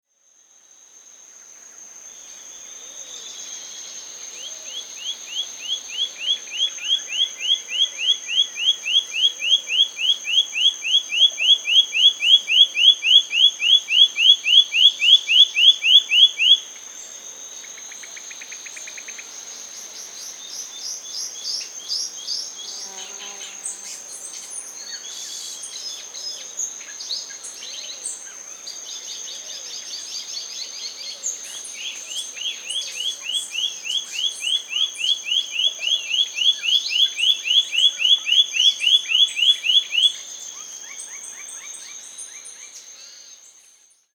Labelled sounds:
Grey-chested Greenlet (Hylophilus semicinereus)
- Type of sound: song
- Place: Ouanary aircraft and digue, French Guiana
- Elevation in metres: 2
- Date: 2010-03-11
- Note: a very rare and localised bird in French Guiana ; this file is the first recording ever in FG